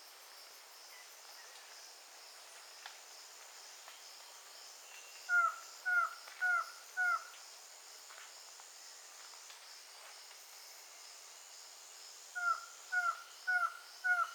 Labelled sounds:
White-shouldered Antshrike (Thamnophilus aethiops)
- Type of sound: song